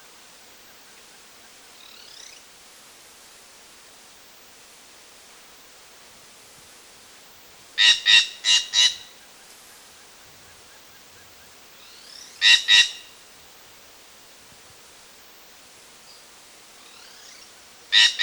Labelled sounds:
Green Jay (Cyanocorax luxuosus)
- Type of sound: call